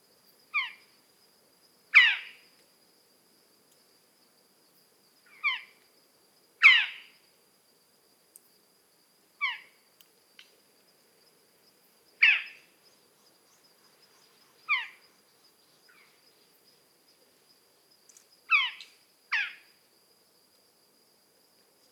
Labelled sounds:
Australian Owlet-nightjar (Aegotheles cristatus)
- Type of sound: call